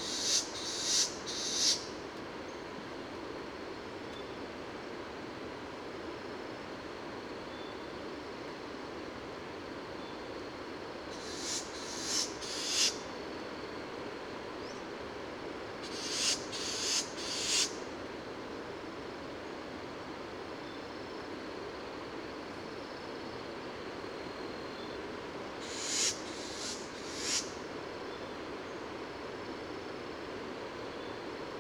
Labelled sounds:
Rufous-naped Bellbird (Aleadryas rufinucha)
- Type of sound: alarm call